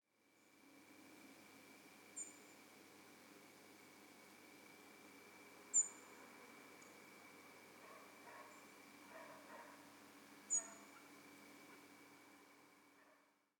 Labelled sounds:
European Robin (Erithacus rubecula)
- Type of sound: nocturnal flight call
- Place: El Baix Camp (near Riudecols), Tarragona, Catalunya, Spain
- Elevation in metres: 320
- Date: 2021-10-08 03:00